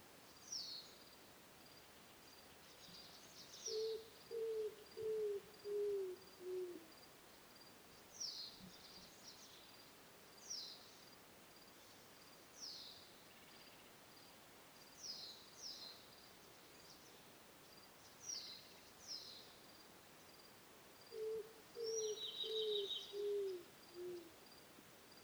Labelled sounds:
Greater Roadrunner (Geococcyx californianus)
- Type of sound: song